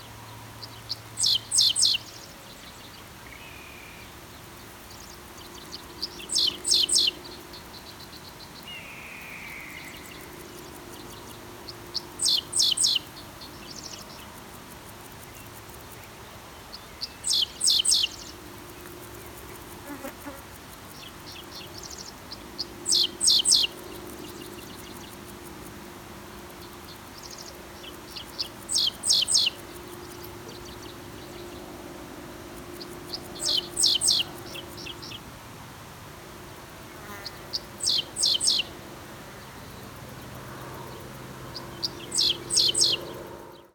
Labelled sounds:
Dickcissel (Spiza americana)
- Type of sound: song